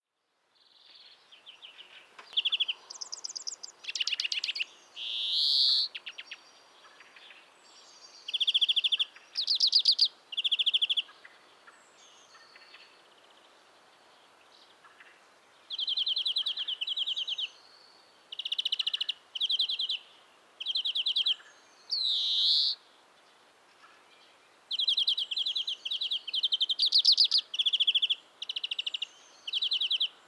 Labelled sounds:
European Greenfinch (Chloris chloris)
- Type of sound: song
- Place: Tartu, Tartu City, Tartu maakond, Estonia
- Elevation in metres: 70
- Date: 2021-04-04 06:30